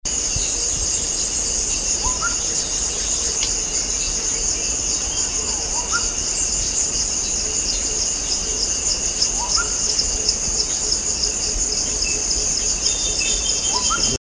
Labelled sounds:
Black-winged Oriole (Oriolus nigripennis)
- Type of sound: song
- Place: Bobiri Butterfly Reserve, Ghana
- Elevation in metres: 200
- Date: 2010-03-09
- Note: One of two birds high in the canopy near the entrance to the reserve. I believe this is now Black-winged Oriole not Western. Given the more open forest and secondary forest where this was seen and the higher pitched notes leads me to believe this is Black-winged